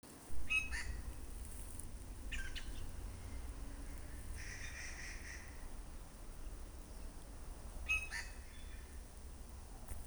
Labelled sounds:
Grey Treepie (Dendrocitta formosae)
- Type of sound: call
- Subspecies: sinica
- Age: adult
- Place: Fuzhou, Fujian, China
- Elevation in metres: 80
- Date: 2023-01-20 13:12